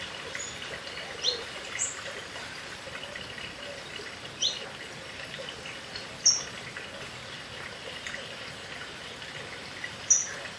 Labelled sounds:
Saffron Finch (Sicalis flaveola)
- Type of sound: call
- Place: Parque Estadual Altamiro de Moura Pacheco, Goianápolis, Goiás, Brazil
- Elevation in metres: 800
- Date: 2022-08-13 12:34